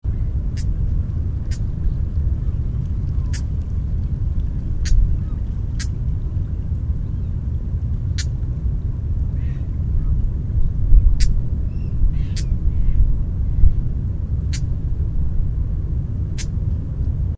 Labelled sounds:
Wren-like Rushbird (Phleocryptes melanops)
- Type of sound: call
- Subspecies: melanops
- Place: desembocadura del rio Maipo, Chile
- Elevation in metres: 0
- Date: 2006-04-16